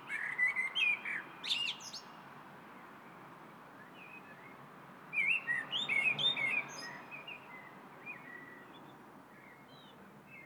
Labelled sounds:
Common Blackbird (Turdus merula)